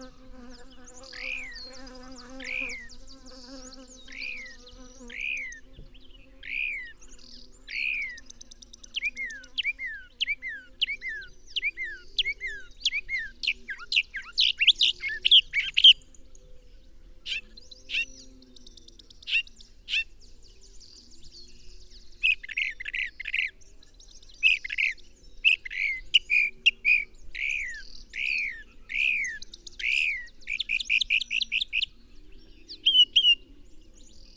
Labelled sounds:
Northern Mockingbird (Mimus polyglottos)
- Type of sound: song